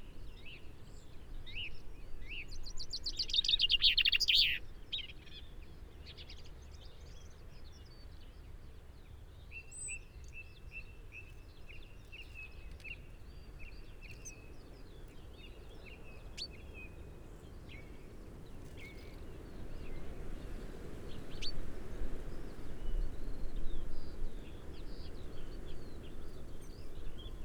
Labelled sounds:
Common Chaffinch (Fringilla coelebs)
- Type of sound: song
- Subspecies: coelebs
- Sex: male
- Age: adult
- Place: Ryedale District (near Helperthorpe), North Yorkshire, England, United Kingdom
- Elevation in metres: 80
- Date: 2023-03-21 05:25